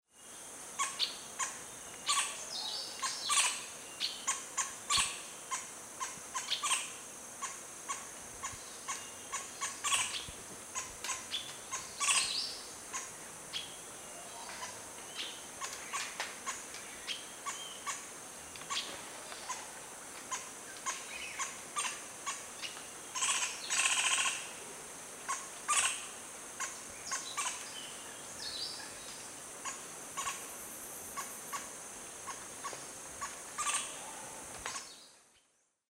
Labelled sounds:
Pale-billed Woodpecker (Campephilus guatemalensis)
- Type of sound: call
- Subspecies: guatemalensis
- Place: La Selva, Sarapiqui, Heredia, Costa Rica
- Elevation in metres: 35
- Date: 2010-02-09 12:25
- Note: Calls from male